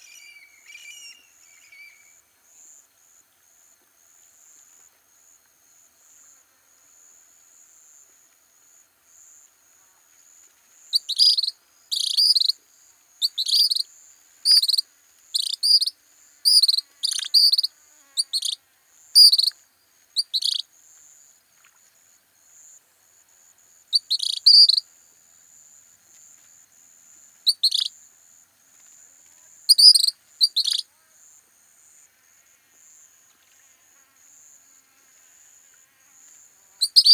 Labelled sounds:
Grey Kingbird (Tyrannus dominicensis)
- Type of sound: call